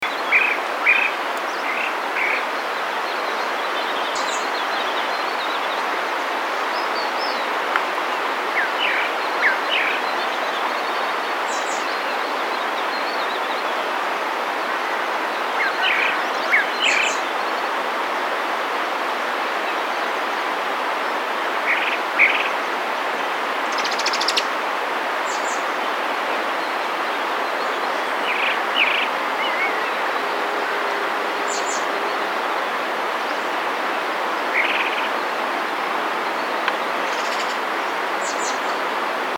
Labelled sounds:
Kessler's Thrush (Turdus kessleri)
- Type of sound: song
- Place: Baxi Forest, nr RuoErGai, Sichuan, China
- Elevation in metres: 3500
- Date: 2013-06-03 07:40